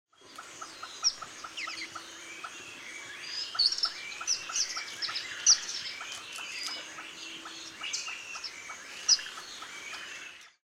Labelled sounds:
Orange-cheeked Waxbill (Estrilda melpoda)
- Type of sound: call
- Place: Farasutu Forest, Gambia
- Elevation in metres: 10
- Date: 2018-06-20 09:30